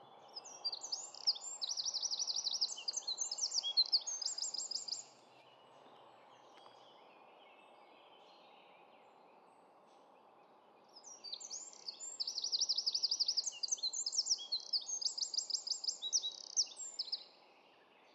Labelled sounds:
Eurasian Wren (Troglodytes troglodytes)
- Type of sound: song
- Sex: male
- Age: adult
- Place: Brumunddal, Langodden, Furnesfjorden, Norway
- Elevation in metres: 120
- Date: 2023-07-21 11:20